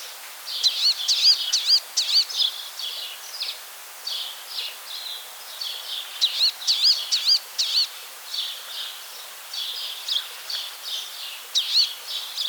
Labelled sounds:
Palestine Sunbird (Cinnyris osea)
- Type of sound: call